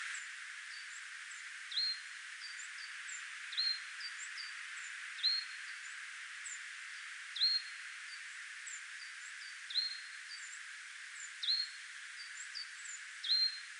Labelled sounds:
Coal Tit (Periparus ater)
- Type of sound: call
- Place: Siebentischwald, Augsburg, Bavarian Swabia, Bavaria(katta 1), Germany
- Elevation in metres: 500
- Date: 2016-02-11 10:00